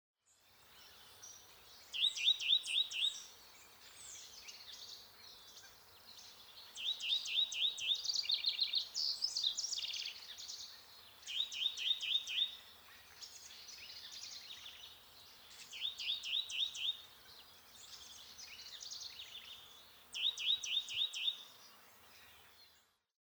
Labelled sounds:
Oak Titmouse (Baeolophus inornatus)
- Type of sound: song
- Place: Hollenbeck Canyon Trail, Jamul, San Diego County, California, United States
- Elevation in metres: 240
- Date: 2012-03-21 07:31